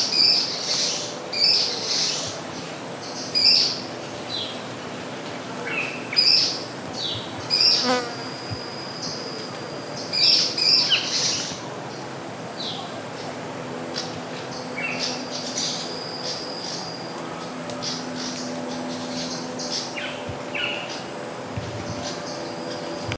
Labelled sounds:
White-tailed Monarch (Symposiachrus leucurus)
- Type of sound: call